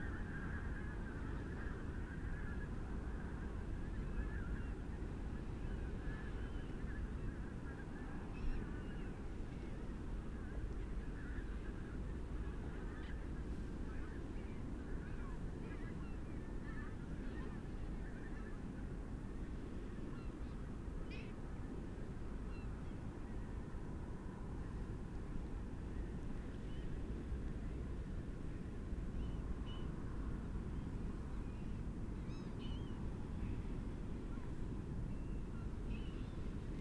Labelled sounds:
Pink-footed Goose (Anser brachyrhynchus)